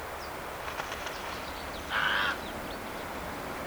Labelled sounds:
Little Egret (Egretta garzetta)
- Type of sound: nocturnal flight call
- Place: Arrondissement d'Arles (near Arles), Bouches-du-Rhone, Provence-Alpes-Côte d'Azur, France
- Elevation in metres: 0
- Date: 2022-04-04 06:00